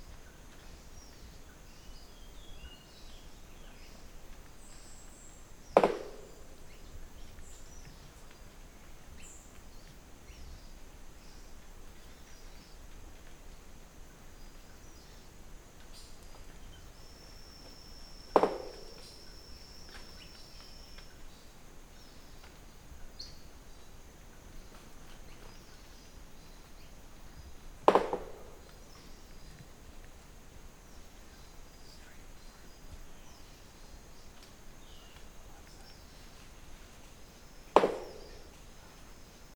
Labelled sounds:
Crimson-bellied Woodpecker (Campephilus haematogaster)
- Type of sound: drumming